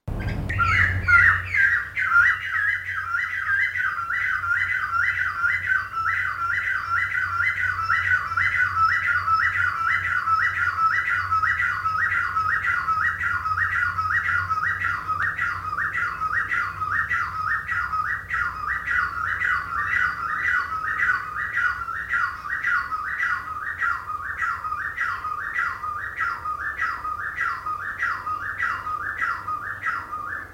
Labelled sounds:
Chestnut Wood Quail (Odontophorus hyperythrus)
- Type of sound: song
- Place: Reserva privada Yotoco, Yotoco, Valle del Cauca, Colombia
- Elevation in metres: 1400
- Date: 2003-02-19